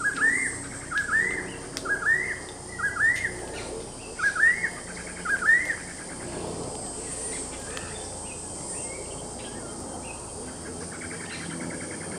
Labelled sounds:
Yellow-billed Cacique (Amblycercus holosericeus)
- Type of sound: song
- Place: Ecoparque El Espino, Santa Tecla, La Libertad, El Salvador
- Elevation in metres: 1000
- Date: 2016-04-09 16:00
- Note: Escuché el canto unas dos veces, proveniente de entre matorrales. Fue imposible observarla